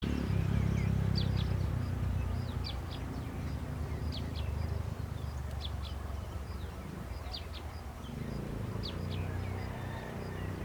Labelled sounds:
Plain-backed Sparrow (Passer flaveolus)
- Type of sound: call
- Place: Tambon Mae Win, อำเภอ แม่วาง, Chang Wat Chiang Mai, Thailand
- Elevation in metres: 420
- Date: 2018-11-18 11:00